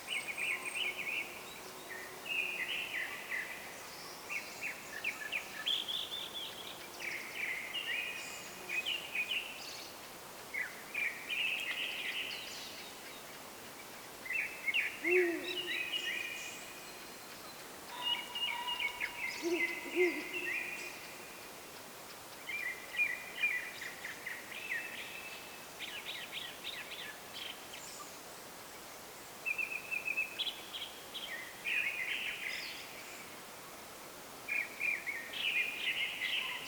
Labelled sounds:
Ural Owl (Strix uralensis)
- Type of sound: song